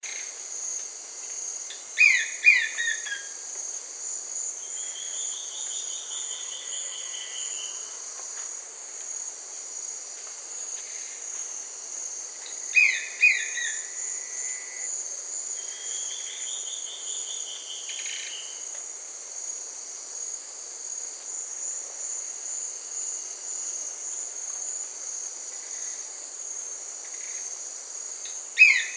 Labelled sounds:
Brownish Twistwing (Cnipodectes subbrunneus)
- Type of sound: song
- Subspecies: minor
- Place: Sani Lodge, Sucumbíos, Ecuador
- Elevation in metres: 240
- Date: 2019-05-22 09:30